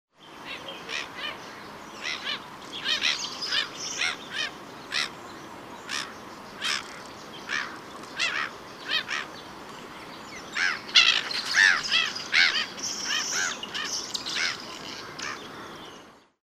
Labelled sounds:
Grey-headed Gull (Chroicocephalus cirrocephalus)
- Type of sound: call
- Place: Serrekunda, Kanifing Municipal Council, Banjul, Gambia
- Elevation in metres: 0
- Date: 2018-06-26 17:30